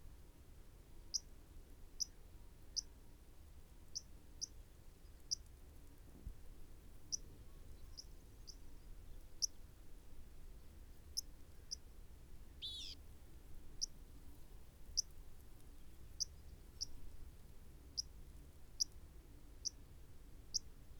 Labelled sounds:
Corn Bunting (Emberiza calandra)
- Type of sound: call